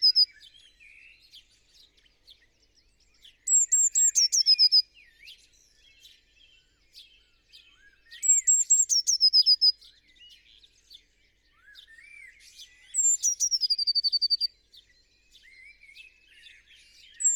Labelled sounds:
Eurasian Blue Tit (Cyanistes caeruleus)